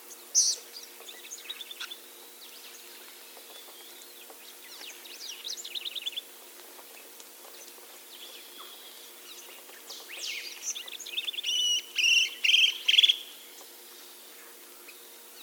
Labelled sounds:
Crowned Slaty Flycatcher (Griseotyrannus aurantioatrocristatus)